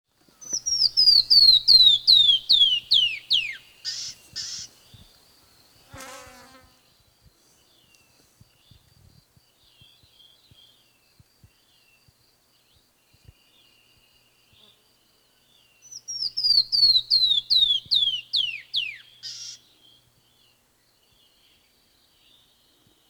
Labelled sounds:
Canyon Wren (Catherpes mexicanus)
- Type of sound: song
- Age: adult
- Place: Deep Lake (Sun Lake), Washington, United States
- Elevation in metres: 400
- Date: 1990-05-25 11:00
- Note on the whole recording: Mono using single mic in parabola. Analog recording